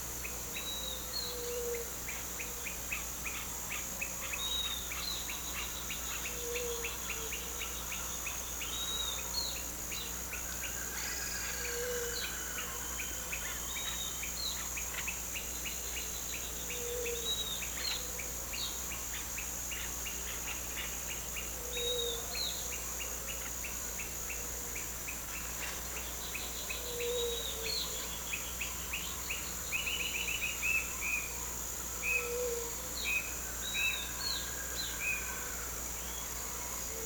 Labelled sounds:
Southern Beardless Tyrannulet (Camptostoma obsoletum)
- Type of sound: dawn song
- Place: Caño Orosi, Finca Candalayes, Vereda Candalayes, Trinidad, Casanare, Colombia
- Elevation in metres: 180
- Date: 2012-07-21 08:00
- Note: Bosque de Galeria.Reference:OHMJPLBB6